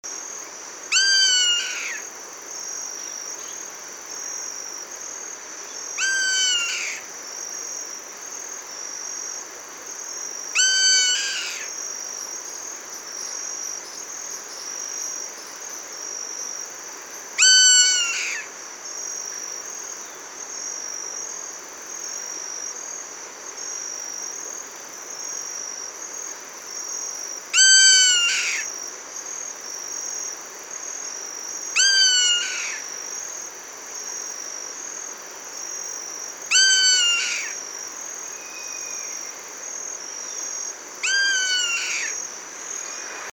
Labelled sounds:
Black Caracara (Daptrius ater)
- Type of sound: call
- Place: Pousada Thaimaçu. Rio São Benedito, Brazil
- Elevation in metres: 170
- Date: 2003-04-10 06:26